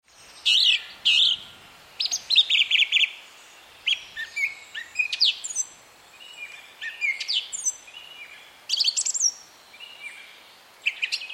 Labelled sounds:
Song Thrush (Turdus philomelos)
- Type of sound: song
- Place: Sisalde, Ames, A Coruña, Galicia, Spain
- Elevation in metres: 30
- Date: 2021-05-09 12:00
- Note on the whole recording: HPF 700, amplific. 7 dB (site E)